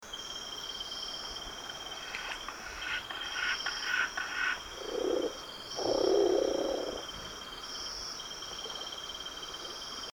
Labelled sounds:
White-backed Night Heron (Gorsachius leuconotus)
- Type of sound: song
- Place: Mushingashi, Mumbwa, Central Province, Zambia
- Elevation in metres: 1100
- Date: 2022-10-09 22:30